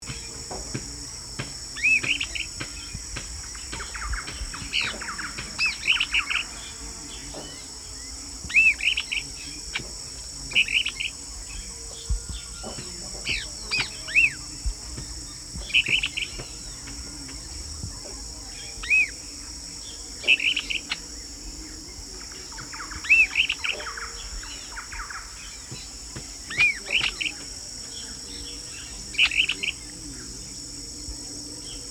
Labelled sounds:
Large Elaenia (Elaenia spectabilis)
- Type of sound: song
- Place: Fazenda Santa Tereza, Rio Pixaim, Mato Grosso, Brazil
- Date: 2009-04-14 06:20